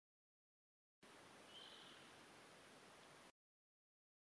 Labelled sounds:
Water Rail (Rallus aquaticus)
- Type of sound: call, nocturnal flight call
- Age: adult
- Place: Gmina Oborniki (near Lipa-Bagna), Oborniki County, Wielkopolskie, Poland
- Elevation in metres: 80
- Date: 2021-03-25 21:30